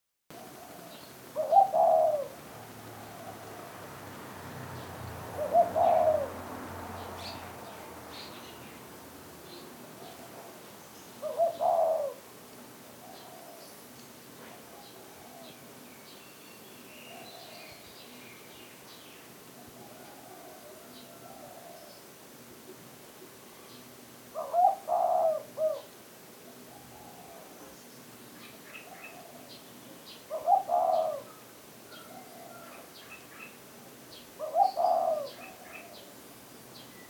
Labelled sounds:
Spotted Dove (Spilopelia chinensis)
- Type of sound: song
- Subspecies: chinensis
- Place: Jiji Township (near Jiji), Nantou County, Taiwan
- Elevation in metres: 240
- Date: 2022-06-25 07:30